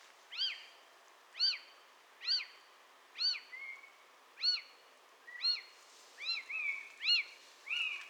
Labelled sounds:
Little Owl (Athene noctua)
- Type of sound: we-hoo
- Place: Villepreux, Yvelines, Île-de-France, France
- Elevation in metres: 80
- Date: 2020-03-17 05:30